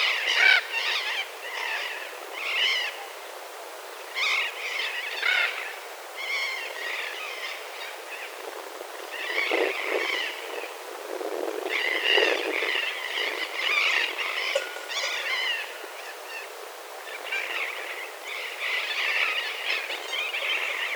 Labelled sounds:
Blue-winged Macaw (Primolius maracana)
- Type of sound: flight call